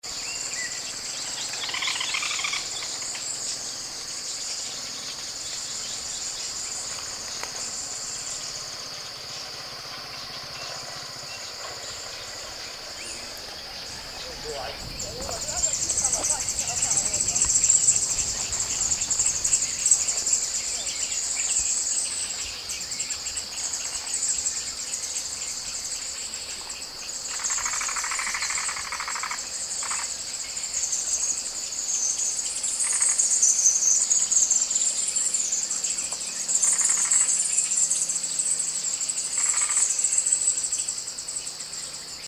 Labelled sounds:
White-headed Wood Hoopoe (Phoeniculus bollei)
- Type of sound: song
- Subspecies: okuensis
- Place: Kilum Ijim Protected Area, Lake Oku, Cameroon
- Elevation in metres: 2300
- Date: 2012-04-04
- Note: several birds moving through moss and lichen covered pristine forest